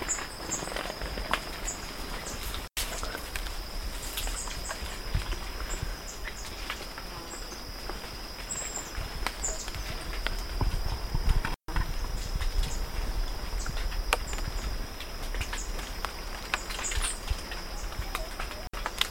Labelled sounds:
Sira Tanager (Stilpnia phillipsi)
- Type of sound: call